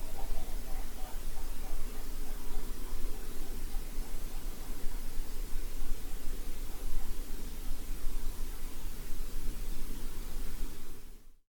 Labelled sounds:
Mute Swan (Cygnus olor)
- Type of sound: wingbeats